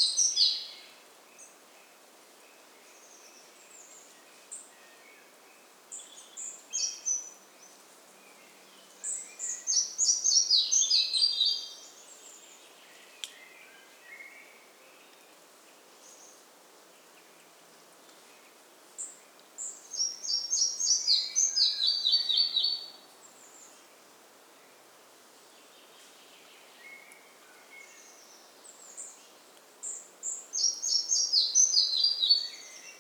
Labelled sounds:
Red-breasted Flycatcher (Ficedula parva)
- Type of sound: song